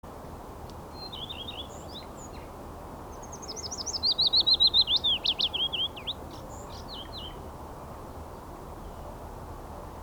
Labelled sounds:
Willow Warbler (Phylloscopus trochilus)
- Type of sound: song
- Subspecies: acredula
- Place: Viktoriya, gorod Cheboksary, Chuvashia, Russian Federation
- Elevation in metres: 120
- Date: 2018-05-13 09:00